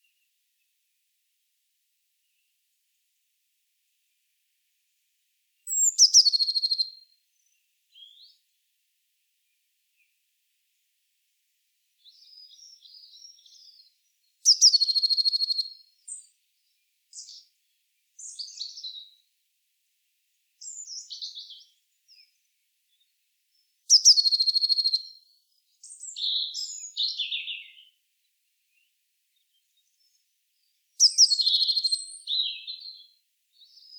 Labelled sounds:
Eurasian Blue Tit (Cyanistes caeruleus)
- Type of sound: song